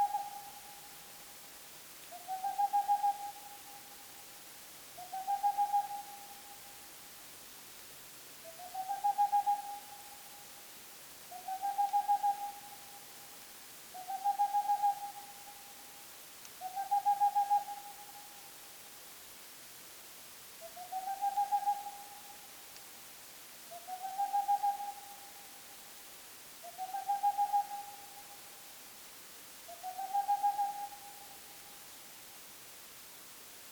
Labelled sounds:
Boreal Owl (Aegolius funereus)